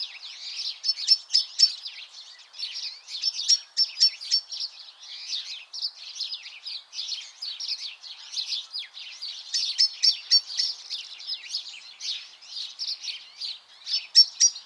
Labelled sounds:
Common Blackbird (Turdus merula)
- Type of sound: alarm call, call
- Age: adult
- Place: Straumsbukta SNI, Norway
- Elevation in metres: 10
- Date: 2021-04-25 06:00